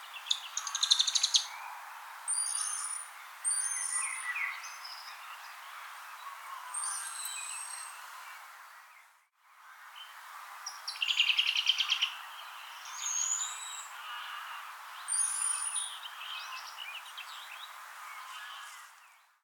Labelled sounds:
Song Thrush (Turdus philomelos)
- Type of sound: song